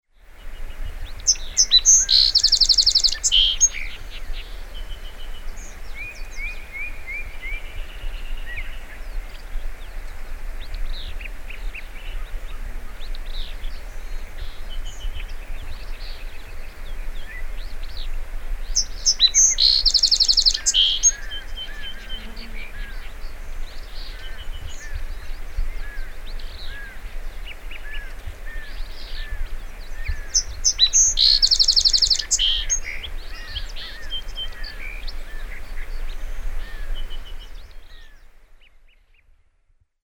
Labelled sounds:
Song Sparrow (Melospiza melodia)
- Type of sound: song
- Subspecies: montana
- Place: Page Springs, Harney County, Oregon, United States
- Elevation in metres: 1300
- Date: 2020-07-13 06:56
- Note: Different individual from XC580051